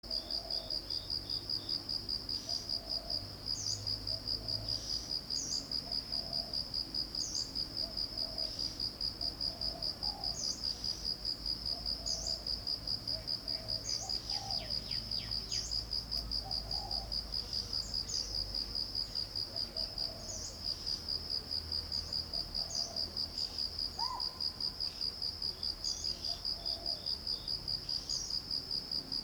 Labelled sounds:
Yellow-browed Warbler (Phylloscopus inornatus)
- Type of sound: call
- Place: Tambon Mae Win, Amphoe Mae Wang, Chang Wat Chiang Mai, Thailand
- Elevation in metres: 460
- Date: 2018-11-16 10:30